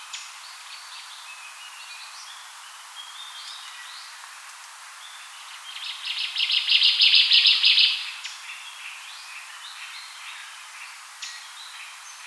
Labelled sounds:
Evergreen Forest Warbler (Bradypterus lopezi)
- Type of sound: song